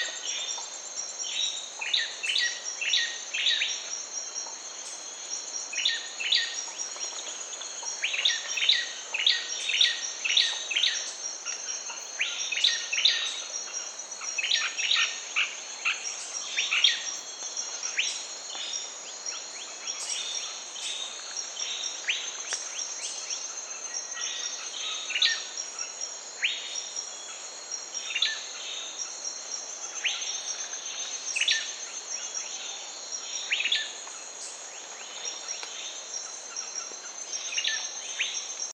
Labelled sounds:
Ashy Tailorbird (Orthotomus ruficeps)
- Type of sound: song